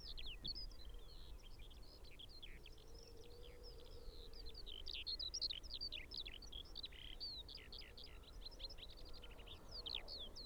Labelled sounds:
Eurasian Skylark (Alauda arvensis)
- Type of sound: song
- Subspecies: arvensis
- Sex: male
- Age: adult
- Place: Ryedale District (near West Lutton), North Yorkshire, England, United Kingdom
- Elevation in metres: 120
- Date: 2023-07-06 07:01